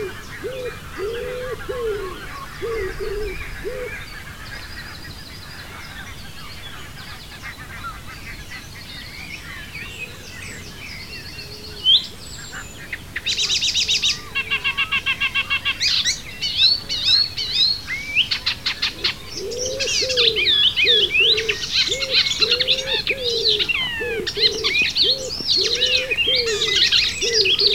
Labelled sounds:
Icterine Warbler (Hippolais icterina)
- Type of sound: song